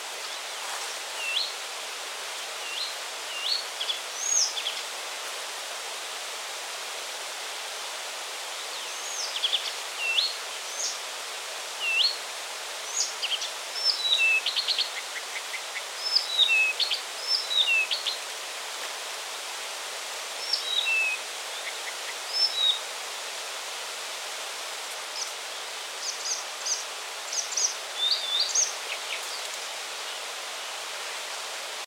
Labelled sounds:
Blyth's Reed Warbler (Acrocephalus dumetorum)
- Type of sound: song